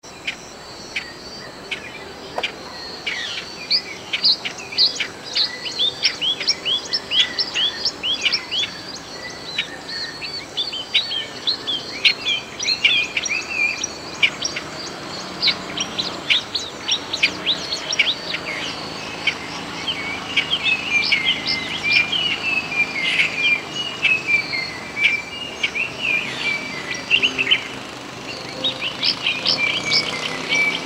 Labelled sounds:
Red-faced Cisticola (Cisticola erythrops)
- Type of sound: call, song
- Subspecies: erythrops
- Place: Hotel Mondial, Bamenda, Cameroon
- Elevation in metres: 1300
- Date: 2012-04-03
- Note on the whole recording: Several birds in the grassy/bushy area behind the hotel. Recorded from the balcony of our room